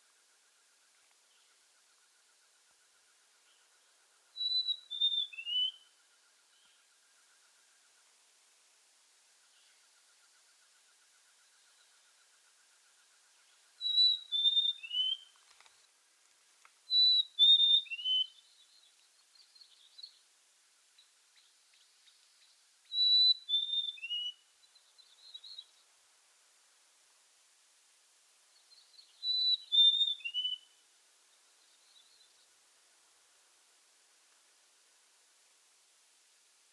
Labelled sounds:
Mountain Chickadee (Poecile gambeli)
- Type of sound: song